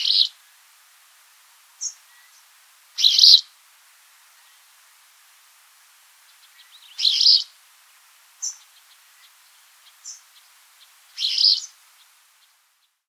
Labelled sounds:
Brimstone Canary (Crithagra sulphurata)
- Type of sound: call